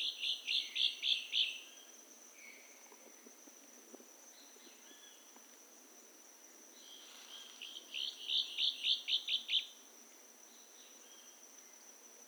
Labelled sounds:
Black-billed Scythebill (Campylorhamphus falcularius)
- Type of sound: song